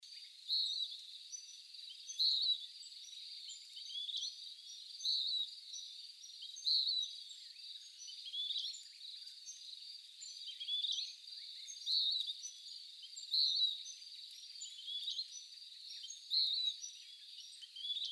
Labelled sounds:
Western Wood Pewee (Contopus sordidulus)
- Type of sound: dawn song
- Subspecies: veliei
- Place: Portal, Arizona, United States
- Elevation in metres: 1400
- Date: 2009-06-24 04:50